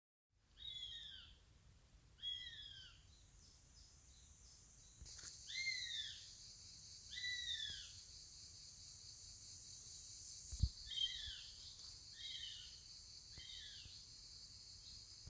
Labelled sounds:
Northern Goshawk (Accipiter gentilis)
- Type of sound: begging call
- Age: juvenile
- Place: Rebigue, Haute-Garonne, Occitanie, France
- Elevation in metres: 280
- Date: 2023-07-08 18:30
- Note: jeune volant mais qui reviens autour du nid